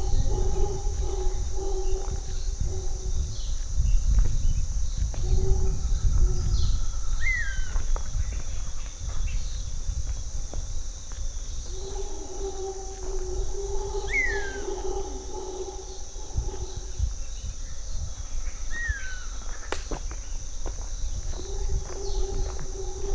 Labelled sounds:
Crane Hawk (Geranospiza caerulescens)
- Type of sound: call